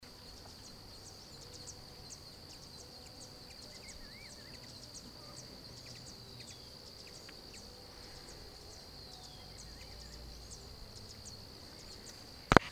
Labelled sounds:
Rufous-browed Peppershrike (Cyclarhis gujanensis)
- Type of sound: song
- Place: PN La Tigra Sector El Rosario, Francisco Morazán, Honduras
- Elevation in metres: 1900
- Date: 2015-11-08 10:00